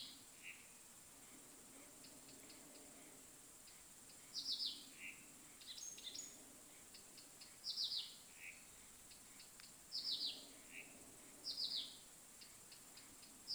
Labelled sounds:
Blyth's Reed Warbler (Acrocephalus dumetorum)
- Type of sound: song